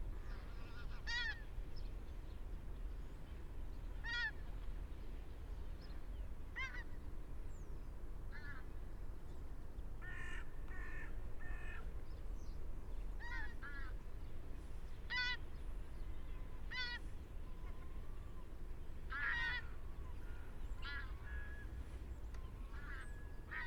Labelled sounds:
Pink-footed Goose (Anser brachyrhynchus)